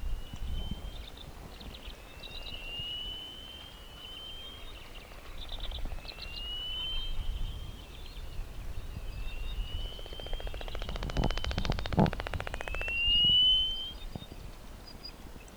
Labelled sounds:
Eastern Clapper Lark (Mirafra fasciolata)
- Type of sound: call